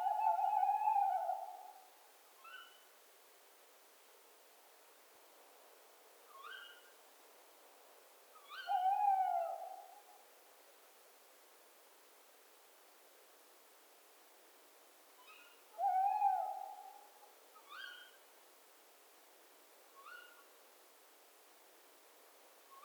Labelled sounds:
Tawny Owl (Strix aluco)